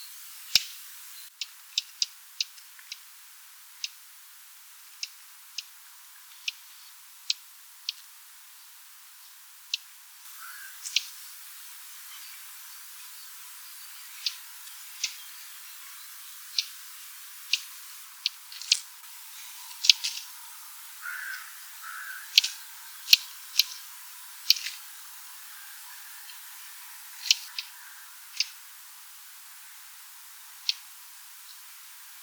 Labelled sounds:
Dusky Warbler (Phylloscopus fuscatus)